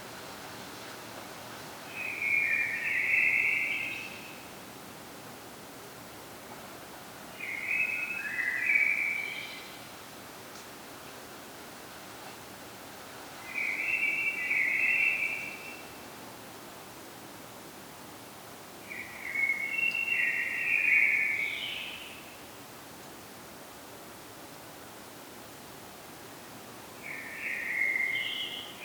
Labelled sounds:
Common Blackbird (Turdus merula)
- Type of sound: song